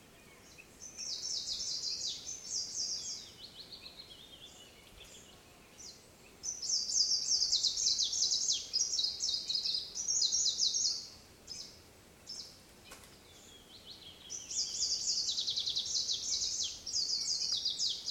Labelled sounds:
Greenish Warbler (Phylloscopus trochiloides)
- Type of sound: song